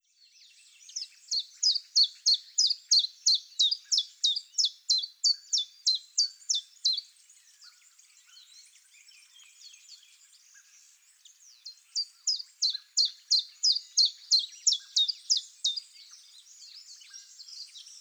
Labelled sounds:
Common Chiffchaff (Phylloscopus collybita)
- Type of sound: song
- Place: Comarca Vaqueira (near Ferroy), Asturias, Principado de Asturias, Spain
- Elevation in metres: 850
- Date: 2023-06-01 7:25